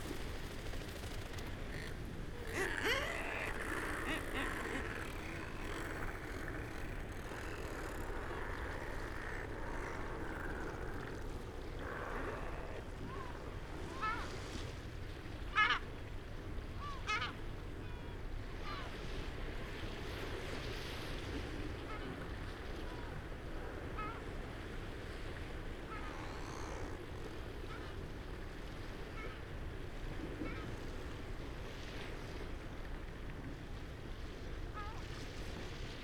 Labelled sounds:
Razorbill (Alca torda)
- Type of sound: call
- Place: Marloes and St. Brides, Pembrokeshire, Wales, United Kingdom
- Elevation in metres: 10
- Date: 2016-05-16 17:26